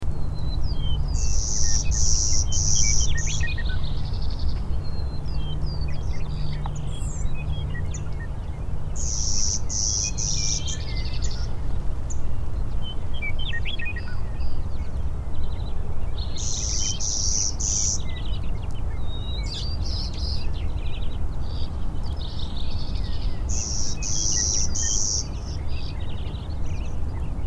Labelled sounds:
Clay-colored Sparrow (Spizella pallida)
- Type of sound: song
- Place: East Boulder Trail/White Rocks Trail junction, Boulder County, Colorado, United States
- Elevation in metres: 1600
- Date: 2015-05-08 08:40
- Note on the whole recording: Bird singing from a small gully adjacent to trail running through hilly grasslands at Gunbarrel Hill. Noise below 100 Hz filtered